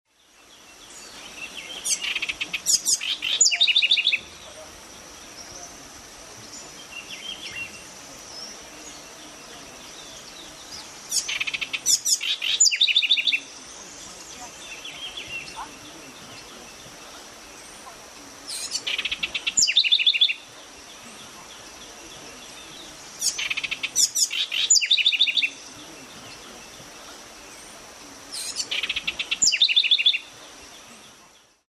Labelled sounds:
House Wren (Troglodytes aedon)
- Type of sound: song
- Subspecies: albicans
- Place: ACP Amuicha Entza, Zamora, Zamora Chinchipe, Ecuador
- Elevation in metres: 1700
- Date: 2013-12-22 10:30
- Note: Especie muy común en las áreas intervenidas del sector